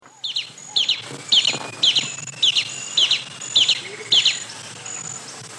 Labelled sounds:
Amazonian Inezia (Inezia subflava)
- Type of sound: call
- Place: Flor d'Oro, Noel Kempff Mercado NP, Santa Cruz, Bolivia
- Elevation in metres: 200
- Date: 2001-10-07 7:40